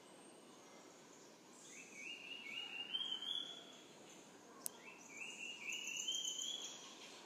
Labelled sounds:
Seychelles Paradise Flycatcher (Terpsiphone corvina)
- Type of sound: song
- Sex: male
- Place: La Digue, La Digue, Seychelles
- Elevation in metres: 20
- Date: 2019-07-30 07:35